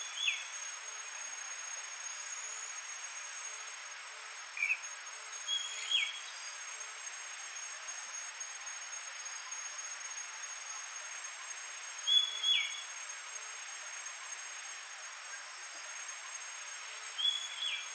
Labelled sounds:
Stuhlmann's Starling (Poeoptera stuhlmanni)